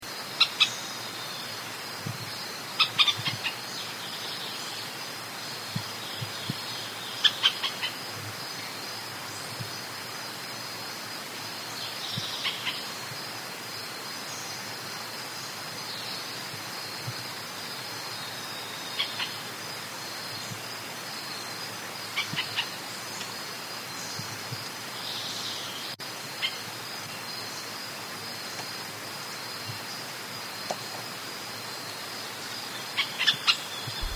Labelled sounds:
Cabanis's Spinetail (Synallaxis cabanisi)
- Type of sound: song
- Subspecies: fulviventris
- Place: Cerro Asunta Pata, La Paz 850 -, Bolivia
- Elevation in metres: 1500
- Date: 1997-04-06 08:10